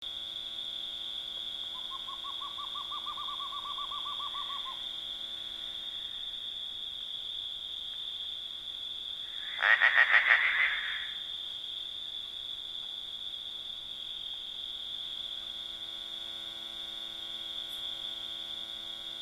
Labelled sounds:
'Santa Marta' Screech-Owl (Megascops sp)
- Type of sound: calls or song of pair
- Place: RNA El Dorado, Sierra de Santa Marta, Magdalena, Colombia
- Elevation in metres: 1900
- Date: 2010-02-08 20:30
- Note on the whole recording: This is a new Screech Owl withot a proper name until such time as IOC recognises this taxon